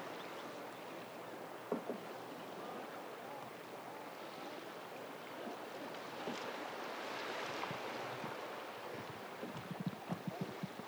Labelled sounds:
Yellow-footed Gull (Larus livens)
- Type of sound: call